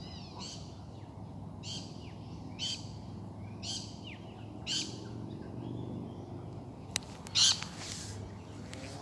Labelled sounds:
Red-collared Lorikeet (Trichoglossus rubritorquis)
- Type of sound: flight call
- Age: adult
- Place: Charles Darwin University, Darwin Municipality, Northern Territory, Australia
- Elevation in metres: 10
- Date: 2021-04-16 08:06